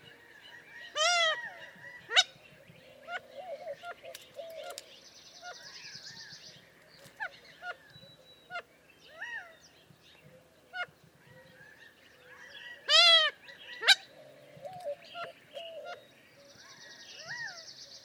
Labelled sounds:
Gambel's Quail (Callipepla gambelii)
- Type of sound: call